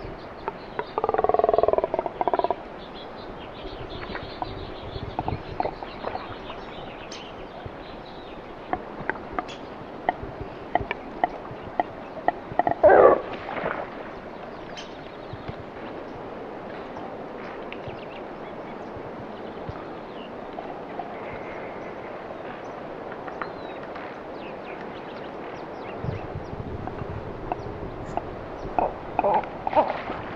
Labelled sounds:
Double-crested Cormorant (Nannopterum auritum)
- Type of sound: ID certainty 100%. (Archiv. tape 500 side A track 270 seq. A)